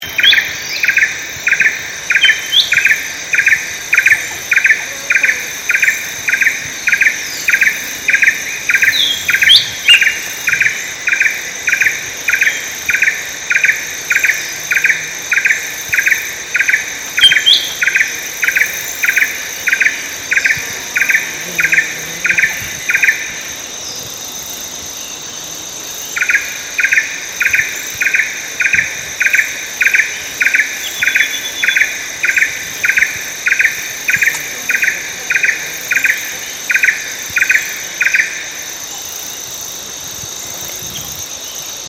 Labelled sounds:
Blue-eared Barbet (Psilopogon duvaucelii)
- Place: Batang Toru, Tapanuli Selatan, North Sumatra, Indonesia
- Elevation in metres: 500
- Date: 2003-06-27 09:45